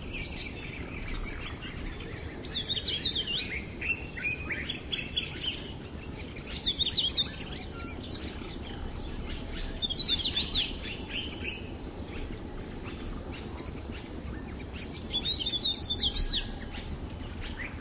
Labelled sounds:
Little Yellow Flycatcher (Erythrocercus holochlorus)
- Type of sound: song